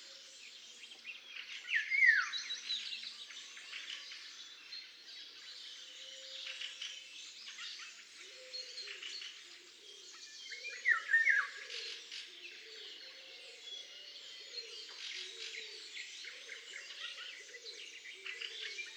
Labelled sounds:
Eurasian Golden Oriole (Oriolus oriolus)
- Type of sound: song